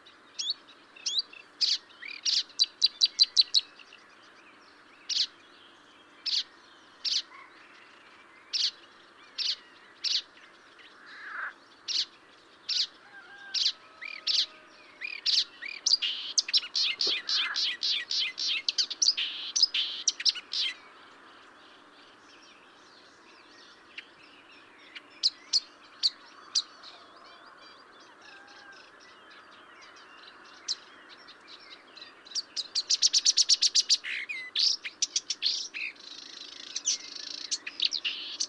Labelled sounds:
Marsh Warbler (Acrocephalus palustris)
- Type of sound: song